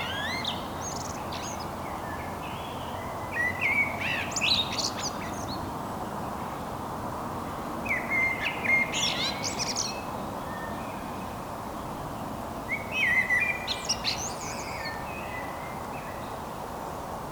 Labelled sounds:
Common Blackbird (Turdus merula)
- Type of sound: song